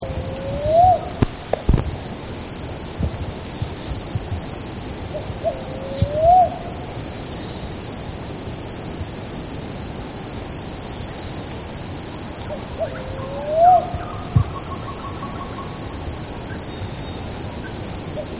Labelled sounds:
Great Cuckoo-Dove (Reinwardtoena reinwardti)
- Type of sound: song
- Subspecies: brevis
- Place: Sansundi, Biak, Papua, Indonesia
- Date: 1997-01-14 17:14